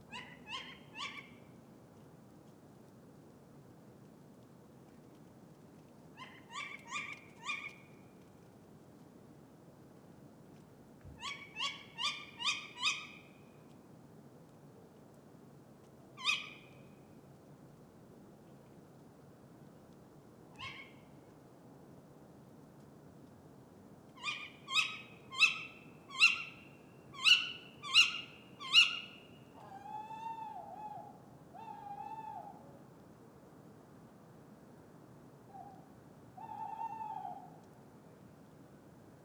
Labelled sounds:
Tawny Owl (Strix aluco)
- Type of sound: call